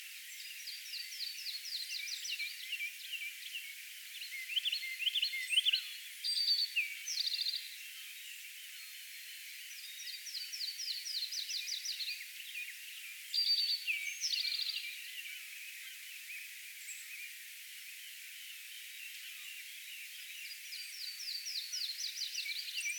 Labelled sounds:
Yellow-throated Warbler (Setophaga dominica)
- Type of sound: song
- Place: Maryland (near Berlin), Worcester County, Maryland, United States
- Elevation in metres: 0
- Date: 2022-04-21 07:00